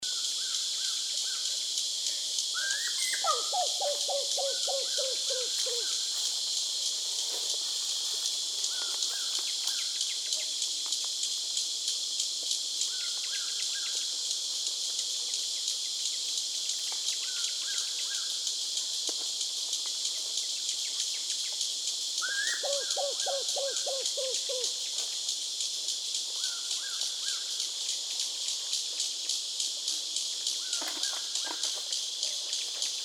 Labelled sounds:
Red-capped Coua (Coua ruficeps)
- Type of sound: song
- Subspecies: ruficeps
- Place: Ampijoroa Station, Ankarafonsika NP, Mahajanga Prov., Madagascar
- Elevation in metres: 100
- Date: 2008-11-13 12:20